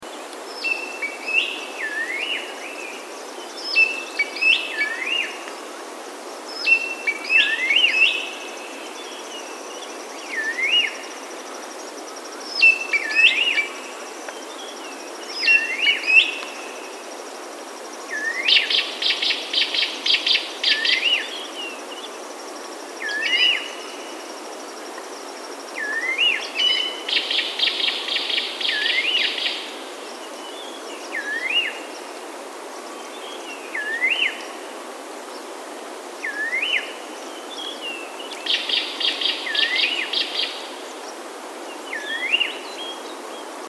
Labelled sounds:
Yellow-billed Blue Magpie (Urocissa flavirostris)
- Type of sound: call
- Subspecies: flavirostris
- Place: Mishmi Hills nr Muyudia Pass, Arunachal Pradesh, India
- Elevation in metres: 2600
- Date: 2013-04-10 11:16
- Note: Several birds in a dispersed flock